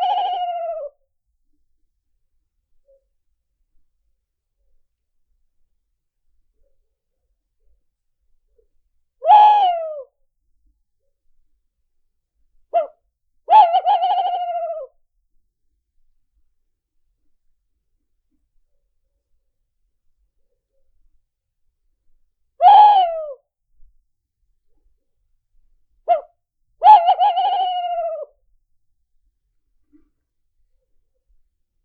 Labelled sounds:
Tawny Owl (Strix aluco)
- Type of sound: song